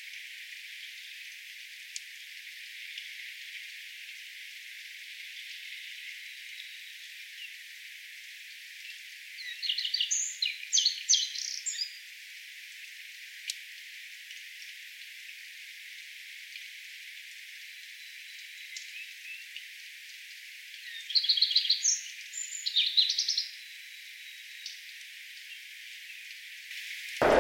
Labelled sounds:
Common Redstart (Phoenicurus phoenicurus)